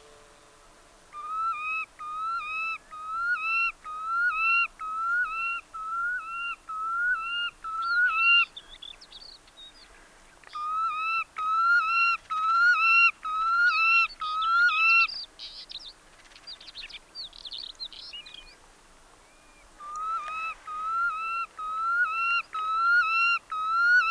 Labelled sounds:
Red Knot (Calidris canutus)
- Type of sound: song